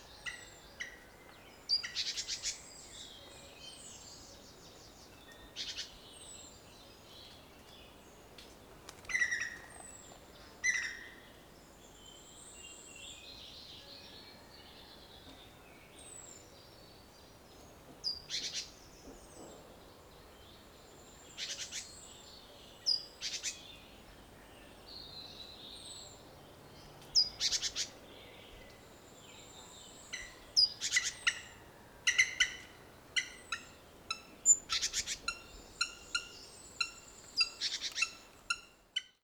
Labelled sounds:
Great Tit (Parus major)
- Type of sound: alarm call